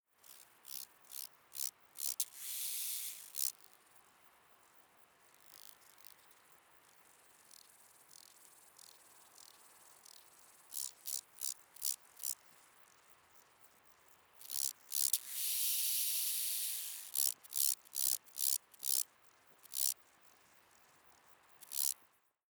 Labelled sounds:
Arcyptera fusca
- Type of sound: calling song
- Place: Soldeu, Canillo, Andorra
- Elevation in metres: 2300
- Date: 2023-08-24 11:20
- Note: High-pass filtered. f3 + so.2 stereo (em258) + 2x vxlr pro